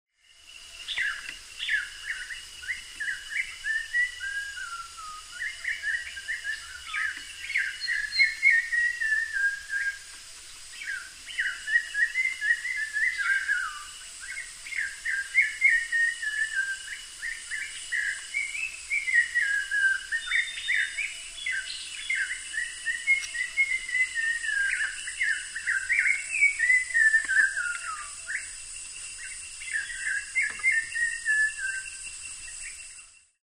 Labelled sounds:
Grey-headed Bristlebill (Bleda canicapillus)
- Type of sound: song
- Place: Kakum National Park, Ghana
- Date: 2022-03-22 17:30